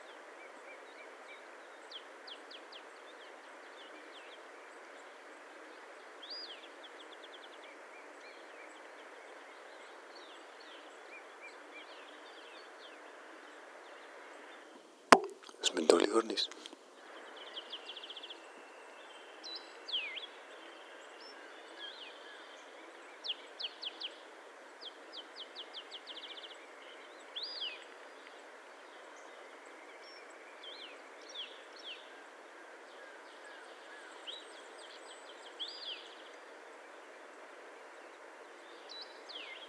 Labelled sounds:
Bay-vented Cotinga (Doliornis sclateri)
- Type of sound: call?